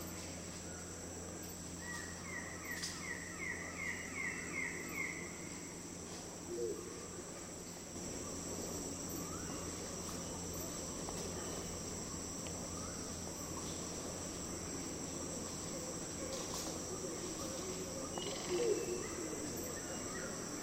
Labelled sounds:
Pale-billed Sicklebill (Drepanornis bruijnii)